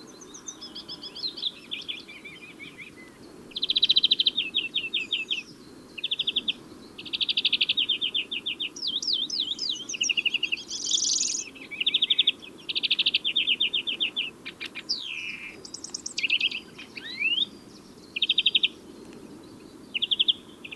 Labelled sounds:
European Greenfinch (Chloris chloris)
- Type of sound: song